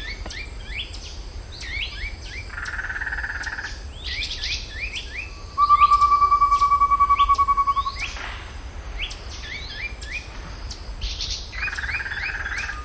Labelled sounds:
Amazonian Pygmy Owl (Glaucidium hardyi)
- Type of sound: song